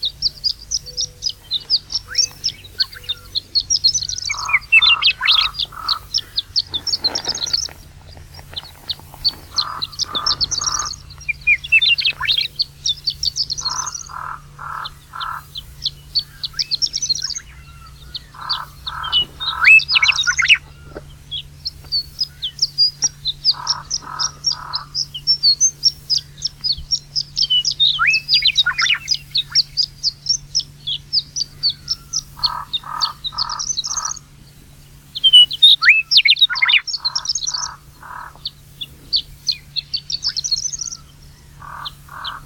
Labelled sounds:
Horned Lark (Eremophila alpestris)
- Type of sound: song